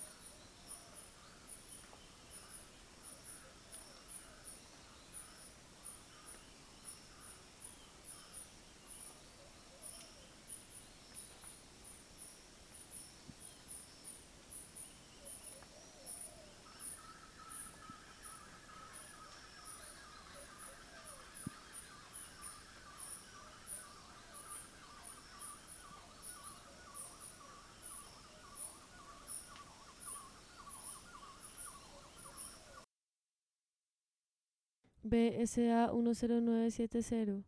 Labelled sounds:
Dusky Bush Tanager (Chlorospingus semifuscus)
- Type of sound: call